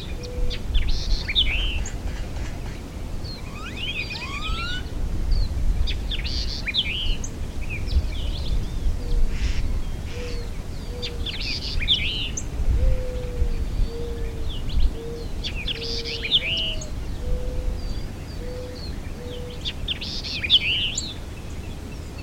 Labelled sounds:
White-eyed Vireo (Vireo griseus)
- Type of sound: song